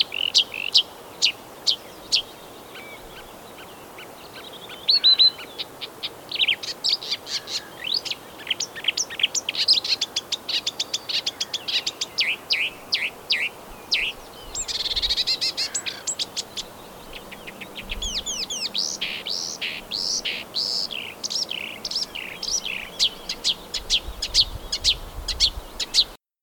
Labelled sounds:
Marsh Warbler (Acrocephalus palustris)
- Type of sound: song